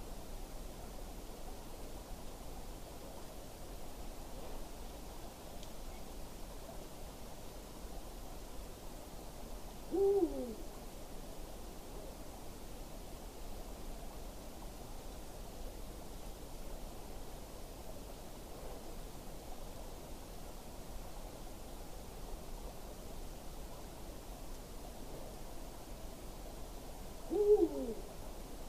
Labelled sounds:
Eurasian Eagle-Owl (Bubo bubo)